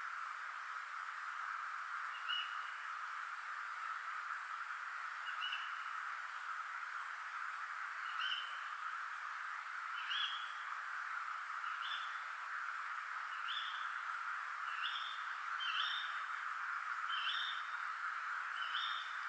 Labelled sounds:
Tawny Owl (Strix aluco)
- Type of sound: call